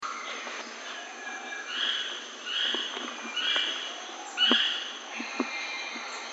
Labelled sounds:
Black-cheeked Woodpecker (Melanerpes pucherani)
- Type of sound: song
- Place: Reserva Mangaloma, Pichincha, Ecuador
- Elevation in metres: 850
- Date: 2014-07-06 09:00